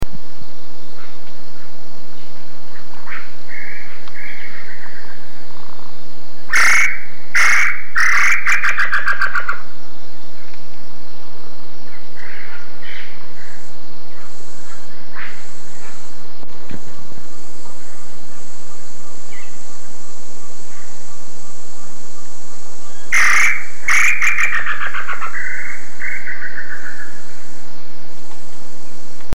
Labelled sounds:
Tataupa Tinamou (Crypturellus tataupa)
- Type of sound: song
- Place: Reserva Ecológica de Guapiaçu, RJ, Brazil
- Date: 2007-06-04 13:20